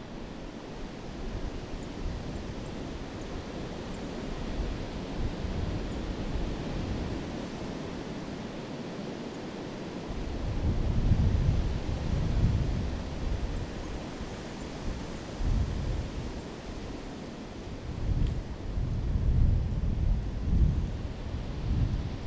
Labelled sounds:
Tufted Titmouse (Baeolophus bicolor)
- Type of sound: call